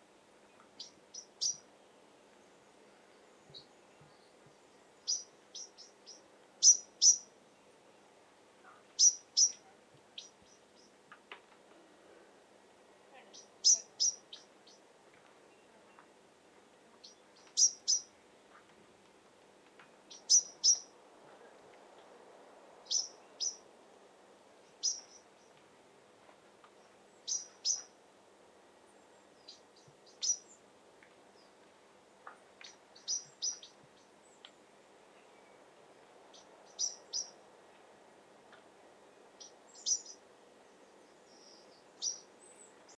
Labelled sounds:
Chinese Beautiful Rosefinch (Carpodacus davidianus)